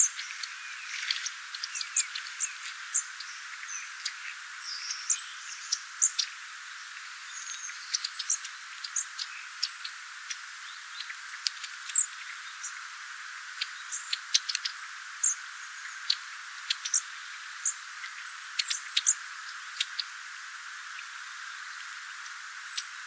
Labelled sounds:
Long-tailed Tit (Aegithalos caudatus)
- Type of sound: call